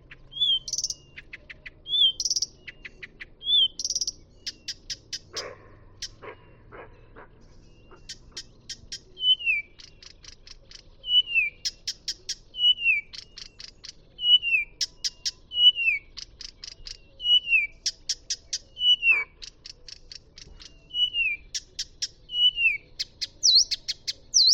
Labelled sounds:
Blyth's Reed Warbler (Acrocephalus dumetorum)
- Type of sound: song